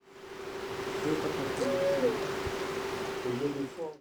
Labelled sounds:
Eurasian Eagle-Owl (Bubo bubo)
- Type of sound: song
- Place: Varen, Tarn-et-Garonne, Occitanie, France
- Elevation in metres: 150
- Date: 2016-12-03 17:25